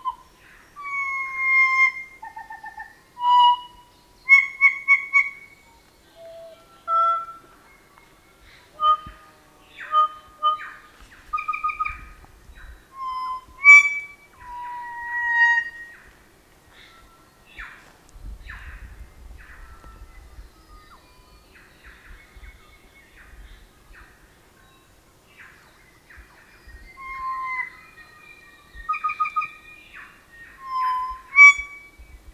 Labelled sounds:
North Island Kokako (Callaeas wilsoni)